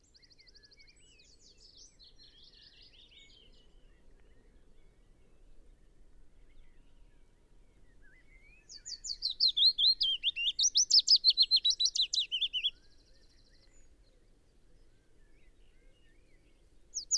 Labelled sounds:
Willow Warbler (Phylloscopus trochilus)
- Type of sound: song